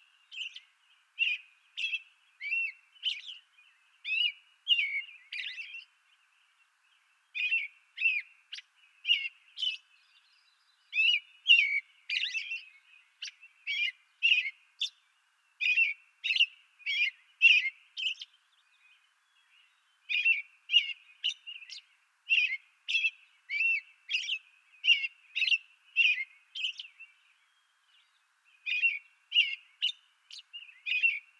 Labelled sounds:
American Robin (Turdus migratorius)
- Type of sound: dawn song